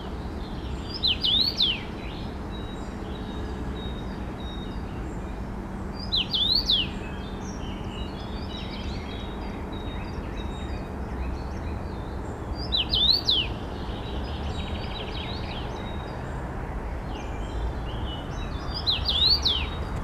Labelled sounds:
Common Rosefinch (Carpodacus erythrinus)
- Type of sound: song